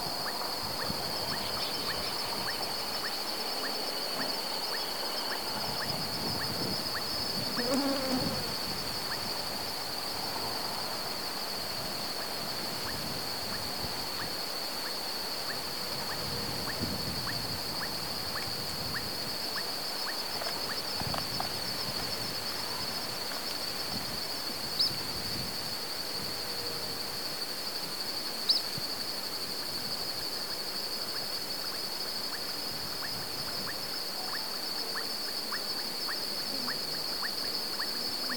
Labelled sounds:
Scarlet Flycatcher (Pyrocephalus rubinus)
- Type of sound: song